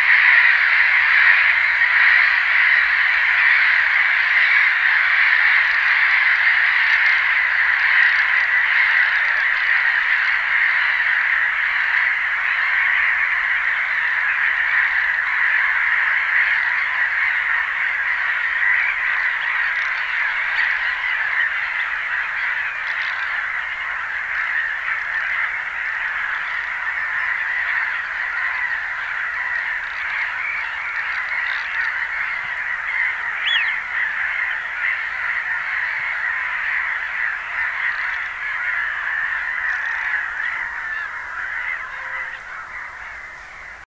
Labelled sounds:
Garganey (Spatula querquedula)